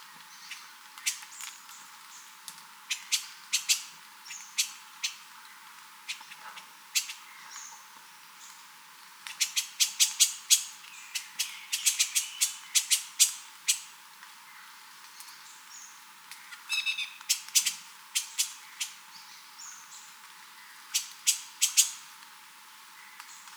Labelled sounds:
Red-crowned Ant Tanager (Habia rubica)
- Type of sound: call